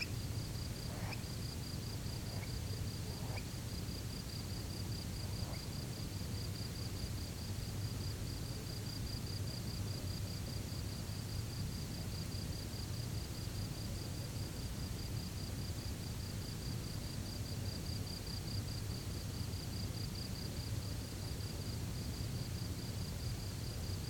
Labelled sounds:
Eurasian Stone-curlew (Burhinus oedicnemus)
- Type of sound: song